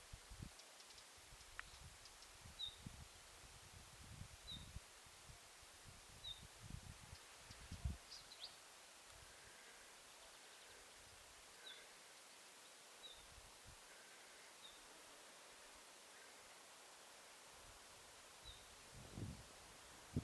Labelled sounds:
Palestine Sunbird (Cinnyris osea)
- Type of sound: call
- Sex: male
- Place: Abha, Aseer Province, Saudi Arabia
- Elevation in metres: 2600
- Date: 2020-01-04 08:30